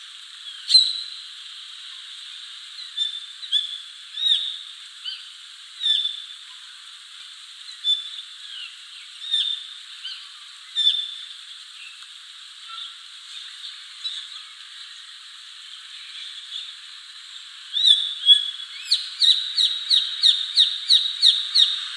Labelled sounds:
Rose-ringed Parakeet (Psittacula krameri)
- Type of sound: call
- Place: Westridge Walk Canal, Singapore
- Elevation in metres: 0
- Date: 2022-11-05 12:00